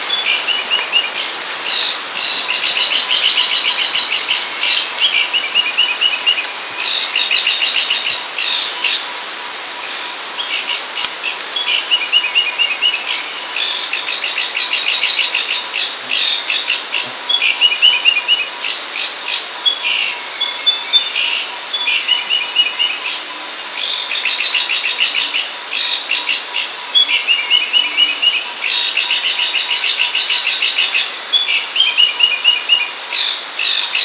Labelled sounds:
Sharpe's Akalat (Sheppardia sharpei)
- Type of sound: call, song
- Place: Ndundulu, Udzungwa Mts, Iringa Region, Tanzania
- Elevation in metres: 1720
- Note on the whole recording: Sounds as if two birds involved. Background a Tinkerbird